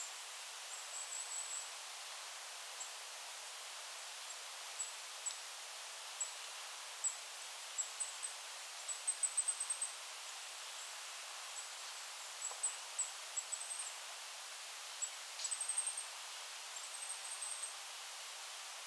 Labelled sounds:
Goldcrest (Regulus regulus)